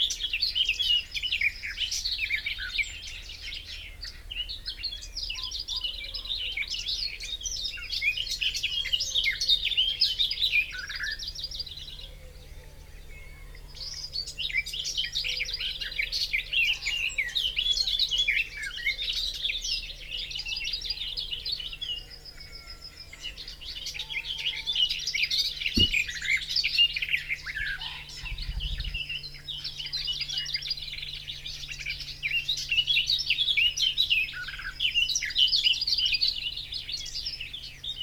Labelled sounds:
Garden Warbler (Sylvia borin)
- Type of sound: song